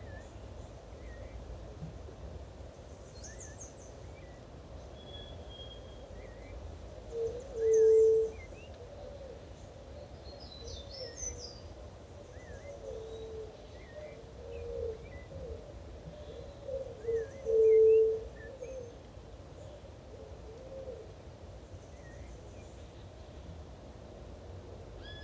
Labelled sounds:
White-tipped Dove (Leptotila verreauxi)
- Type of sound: song